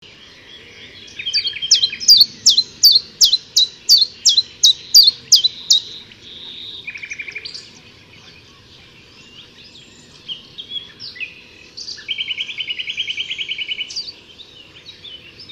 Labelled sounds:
Common Chiffchaff (Phylloscopus collybita)
- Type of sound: song
- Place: Cudrefin VD, Switzerland
- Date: 2007-04-29